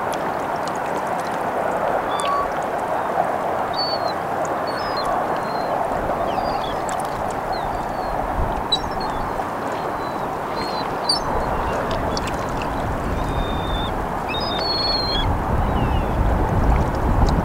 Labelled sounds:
Ring-billed Gull (Larus delawarensis)
- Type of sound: call